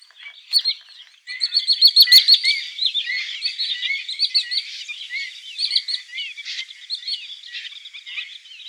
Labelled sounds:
Wood Sandpiper (Tringa glareola)
- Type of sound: flight call
- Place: Vauvert, Gard, Occitanie, France
- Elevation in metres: 0
- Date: 2017-07-29 08:00